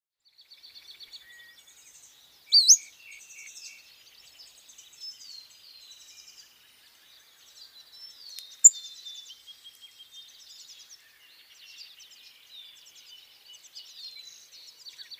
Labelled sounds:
Pacific-slope Flycatcher (Empidonax difficilis)
- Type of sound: call
- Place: Bird and Butterfly Garden, Tijuana River Valley Regional Park, San Diego Co, California, United States
- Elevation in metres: 10
- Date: 2020-04-12 08:03
- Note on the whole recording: two types of calls